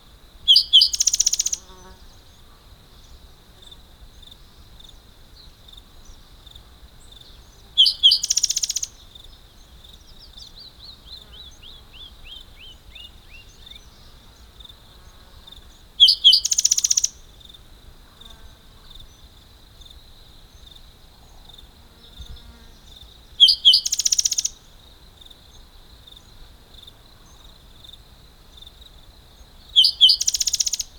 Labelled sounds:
Spotted Towhee (Pipilo maculatus)
- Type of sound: song